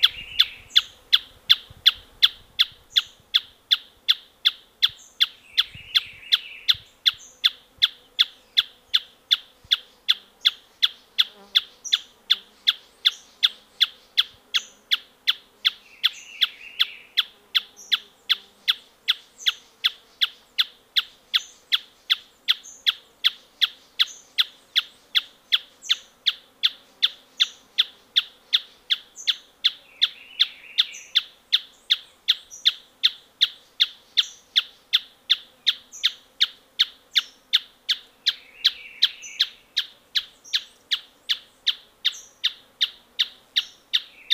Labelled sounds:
Rock Tapaculo (Scytalopus petrophilus)
- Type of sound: song